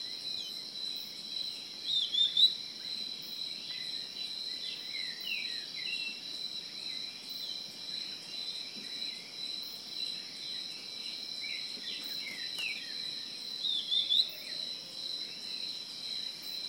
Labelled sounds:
Maranon Thrush (Turdus maranonicus)
- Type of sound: song